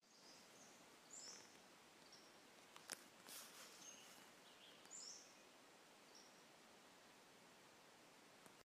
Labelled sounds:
Pacific-slope Flycatcher (Empidonax difficilis)
- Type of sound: song
- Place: Washington (near Everson), Whatcom County, Washington, United States
- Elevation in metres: 140
- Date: 2017-05-06 07:00
- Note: Thanks to those who helped me ID this bird as a Pacific-slope Flycatcher